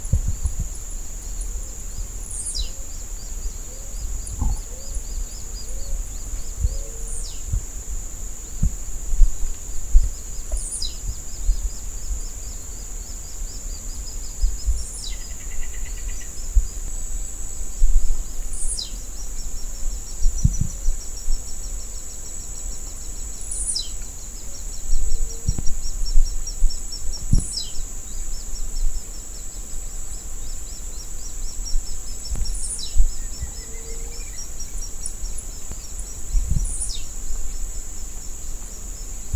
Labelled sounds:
Least Grebe (Tachybaptus dominicus)
- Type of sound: alarm call, call
- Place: Santa Rita do Novo Destino, Goiás, Chácara Jayrson, Brazil
- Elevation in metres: 500
- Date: 2021-01-31 9:24